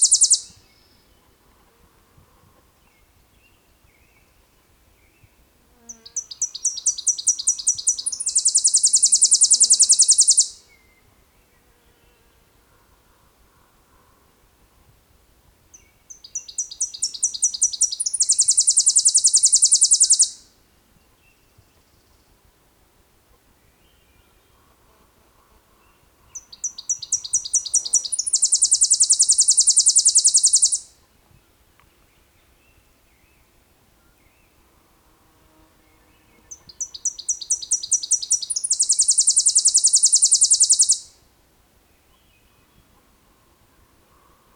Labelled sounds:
Tennessee Warbler (Leiothlypis peregrina)
- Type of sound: song